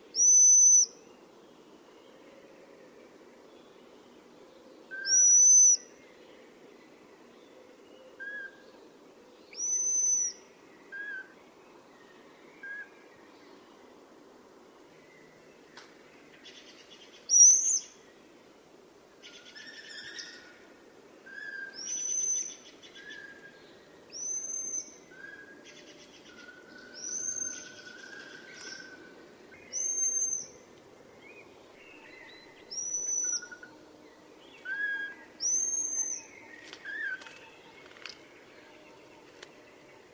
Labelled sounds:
Eurasian Pygmy Owl (Glaucidium passerinum)